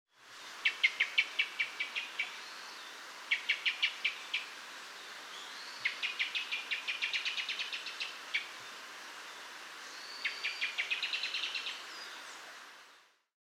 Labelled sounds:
Japanese Thrush (Turdus cardis)
- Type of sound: call
- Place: Karuizawa forest, Nagano Prefecture, Japan
- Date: 2015-05-18 9:00